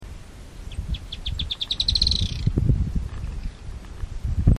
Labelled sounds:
Firewood-gatherer (Anumbius annumbi)
- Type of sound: call
- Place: PARNA da Lagoa do Peixe, Tavares, Rio Grande do Sul, Brazil
- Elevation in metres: 0
- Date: 2011-09-22 09:00